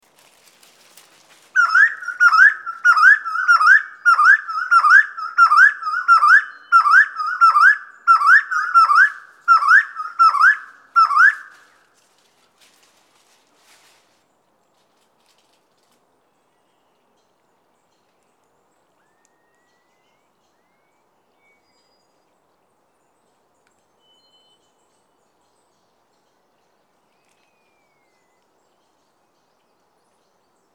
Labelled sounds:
Spotted Wood Quail (Odontophorus guttatus)
- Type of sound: song
- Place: Savegre Valley, Cerro de la Muerte, San José, Costa Rica
- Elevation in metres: 2400
- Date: 2019-02-15